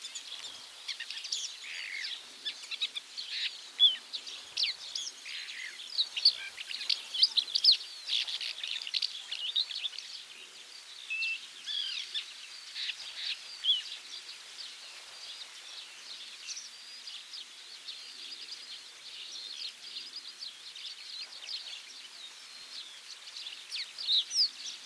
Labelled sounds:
Crested Lark (Galerida cristata)